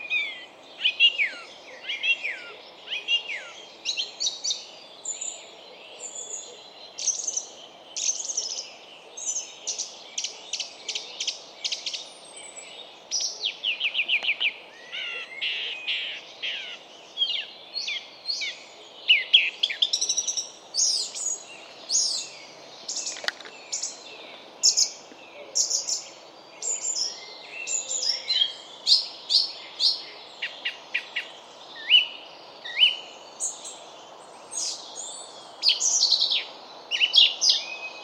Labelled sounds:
Song Thrush (Turdus philomelos)
- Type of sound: song